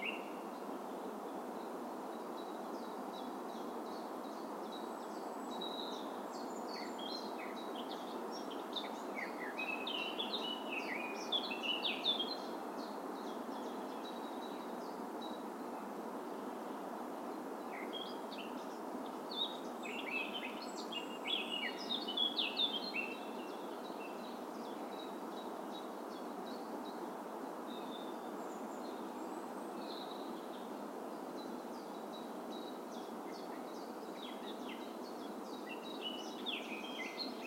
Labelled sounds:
Eurasian Blackcap (Sylvia atricapilla)
- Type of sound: song